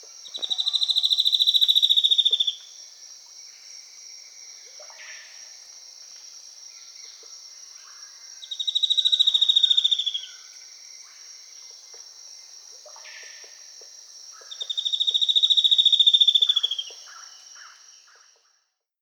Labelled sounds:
Spot-winged Antbird (Myrmelastes leucostigma)
- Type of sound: song
- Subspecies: subplumbeus
- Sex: male
- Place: Reserva Natural Palmarí, Rio Javarí, AM, Brazil
- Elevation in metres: 80
- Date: 2018-08-23 06:30